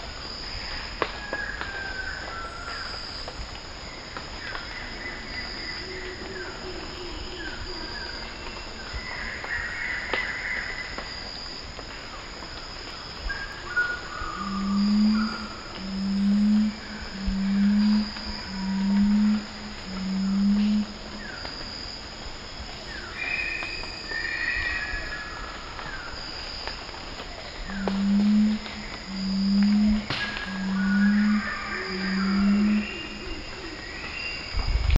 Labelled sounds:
Goliath Coucal (Centropus goliath)
- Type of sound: call